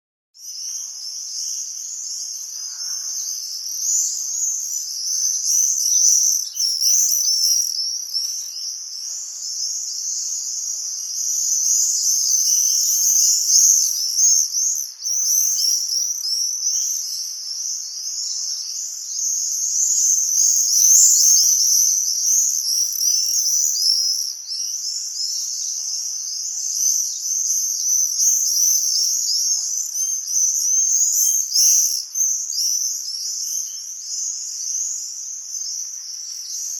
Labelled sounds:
Common Swift (Apus apus)
- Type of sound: flight call
- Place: Szczecin, Western Pomerania, Poland
- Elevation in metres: 60
- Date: 2019-07-11 21:30
- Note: flock ca 15 birds flying evening near breeding pleaces, recording with phone Samsung Galaxy A5 (2017)